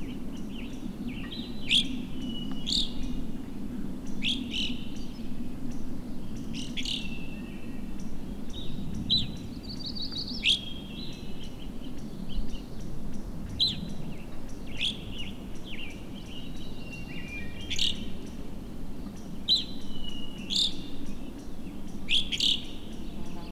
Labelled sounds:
Evening Grosbeak (Hesperiphona vespertina)
- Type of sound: call